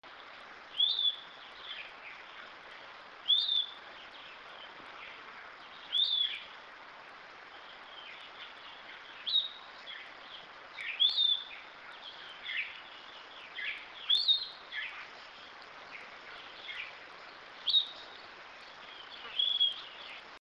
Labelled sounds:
Piratic Flycatcher (Legatus leucophaius)
- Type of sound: call
- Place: Curucutu Nucleus, State Park of the Serra do Mar -City: Itanhaém, São Paulo State, Brazil
- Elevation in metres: 50
- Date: 2008-12-30 13:45